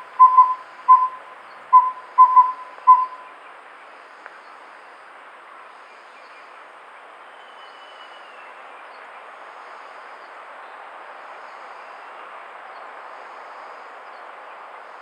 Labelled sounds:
Collared Owlet (Taenioptynx brodiei)
- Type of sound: song